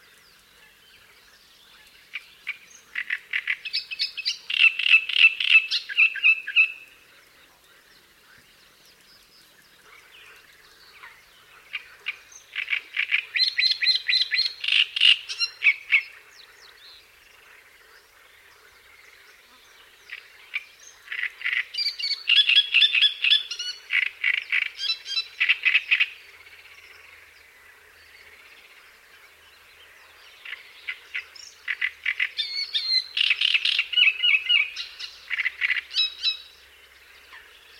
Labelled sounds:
Great Reed Warbler (Acrocephalus arundinaceus)
- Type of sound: song